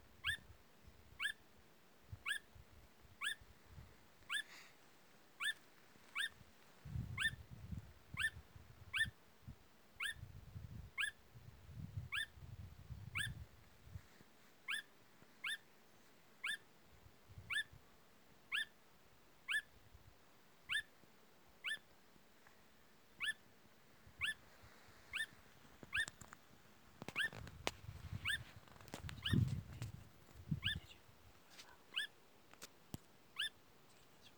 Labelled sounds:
Blackish Tapaculo (Scytalopus latrans)
- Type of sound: song